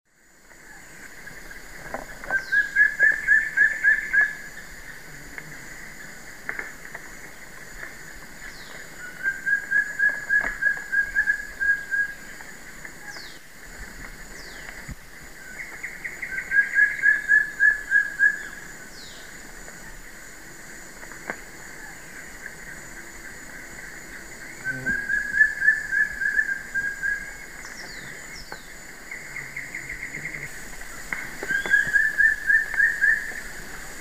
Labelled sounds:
Wing-barred Piprites (Piprites chloris)
- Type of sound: song
- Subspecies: tschudii
- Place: Sucumbíos: 'La Selva Jungle Lodge', n bank Río Napo, Ecuador
- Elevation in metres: 220